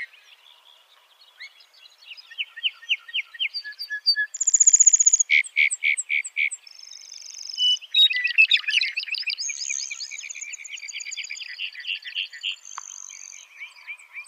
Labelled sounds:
Lark Bunting (Calamospiza melanocorys)